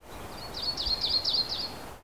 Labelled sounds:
Myrtle Warbler (Setophaga coronata)
- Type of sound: song
- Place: Trujillo Meadows CG, Conejos County, Colorado, United States
- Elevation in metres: 3100
- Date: 2016-06-12 05:47
- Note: Singing from a tall pine